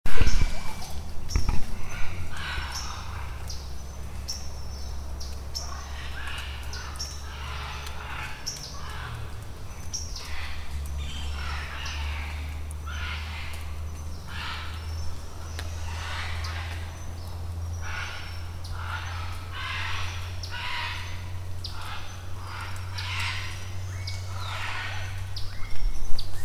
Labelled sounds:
Northern Waterthrush (Parkesia noveboracensis)
- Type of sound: call
- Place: The Lodge at Pico Bonito, Honduras
- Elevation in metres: 360
- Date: 2014-10-15 07:00